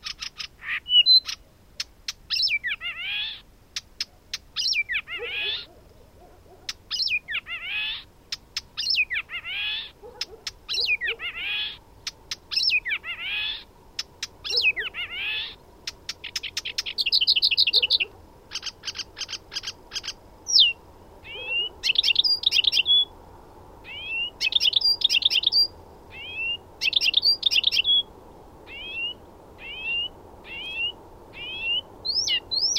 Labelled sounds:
Blyth's Reed Warbler (Acrocephalus dumetorum)
- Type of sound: song